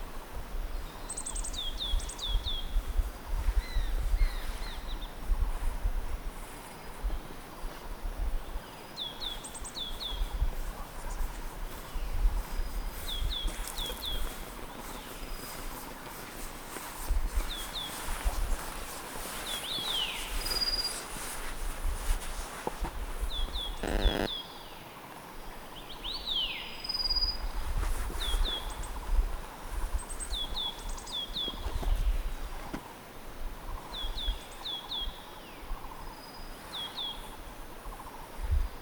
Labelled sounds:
Yellow Tit (Machlolophus holsti)
- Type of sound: song
- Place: Taiwan, Kaohsiung City
- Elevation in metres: 1300
- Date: 2021-04-15 07:13
- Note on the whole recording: Interesting 5-noted songs between 1,900-2,900Hz